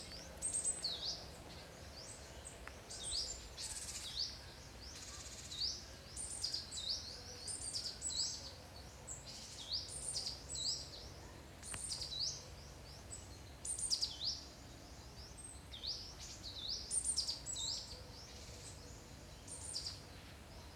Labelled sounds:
Cinereous Tit (Parus cinereus)
- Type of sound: alarm call, call
- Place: Xinglong Tropical Garden, Wanning, Hainan, China
- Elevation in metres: 70
- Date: 2023-02-17 13:00